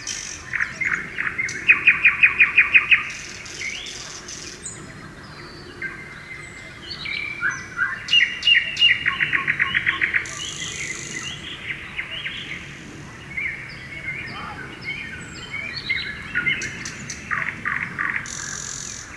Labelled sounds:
Thrush Nightingale (Luscinia luscinia)
- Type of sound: song